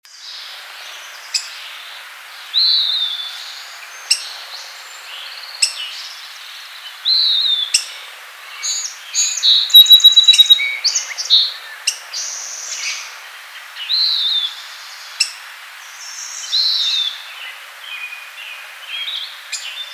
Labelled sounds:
Black-headed Grosbeak (Pheucticus melanocephalus)
- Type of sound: song
- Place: Kelley Point Park, North Portland, Multnomah County, Oregon, United States
- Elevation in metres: 10
- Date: 2019-06-02 13:59